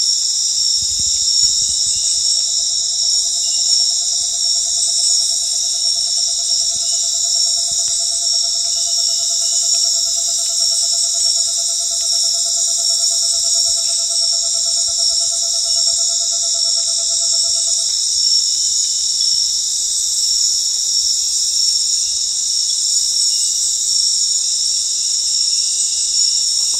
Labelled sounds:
Tawny-bellied Screech Owl (Megascops watsonii)
- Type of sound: song
- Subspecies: watsonii
- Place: Lower Rio Caura area, Bolivar 50 -, Venezuela
- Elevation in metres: 100
- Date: 1993-10-30